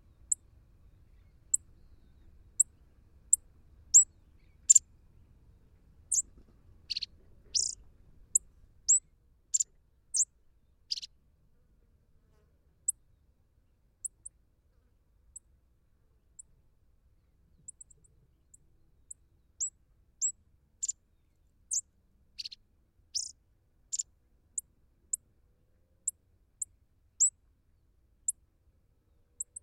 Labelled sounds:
Botteri's Sparrow (Peucaea botterii)